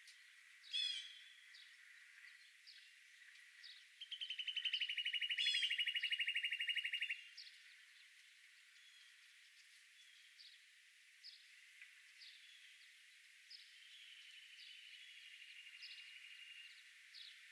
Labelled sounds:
Northern Cardinal (Cardinalis cardinalis)
- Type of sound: song